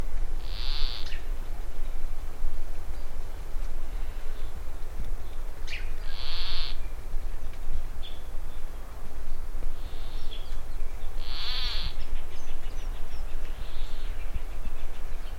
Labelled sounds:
Peruvian Plantcutter (Phytotoma raimondii)
- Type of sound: song
- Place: Bosque de Pomac, Lambayeque, Peru
- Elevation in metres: 80
- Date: 2013-06-11 16:00